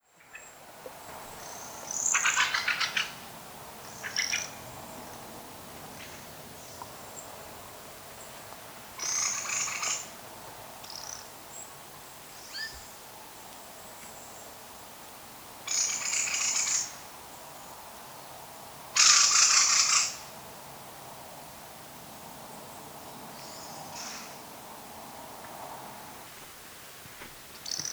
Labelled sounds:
Mistle Thrush (Turdus viscivorus)
- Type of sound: alarm call, call
- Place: Paluküla, Kastre Rural Municipality, Tartu maakond, Estonia
- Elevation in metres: 110
- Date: 2020-08-11 07:00
- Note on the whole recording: HPF, two cuts with interval shortened